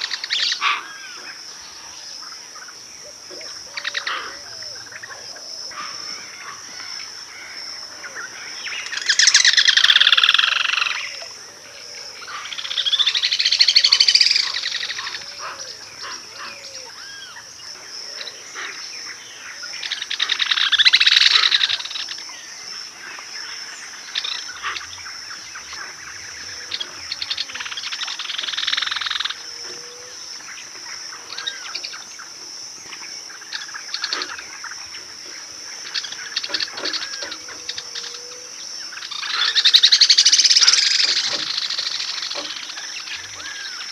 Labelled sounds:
Yellow-chinned Spinetail (Certhiaxis cinnamomeus)